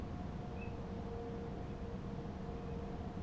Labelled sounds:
Eurasian Teal (Anas crecca)
- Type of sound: flight call
- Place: Châlons-en-Champagne, Marne, Grand Est, France
- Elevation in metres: 80
- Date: 2019-04-05 01:30